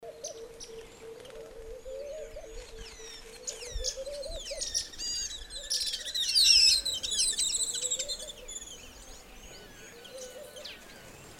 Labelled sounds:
Rufous Chatterer (Argya rubiginosa)
- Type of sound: call
- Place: East Shewa, Oromia, Ethiopia
- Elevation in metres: 1600
- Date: 2015-01-11 15:05